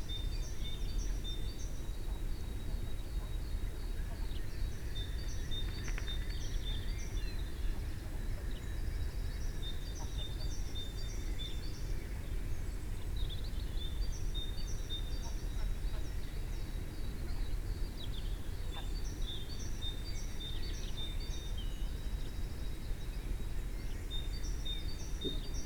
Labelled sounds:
Greylag Goose (Anser anser)
- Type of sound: call